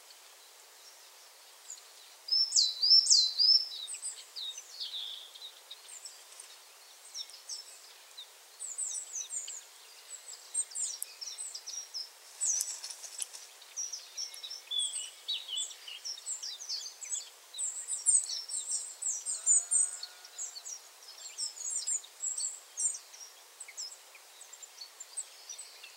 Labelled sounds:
Coal Tit (Periparus ater)